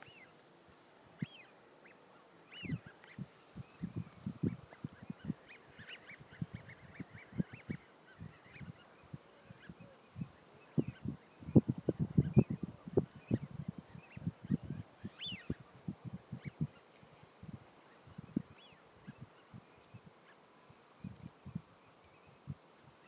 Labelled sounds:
Eurasian Wigeon (Mareca penelope)
- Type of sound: call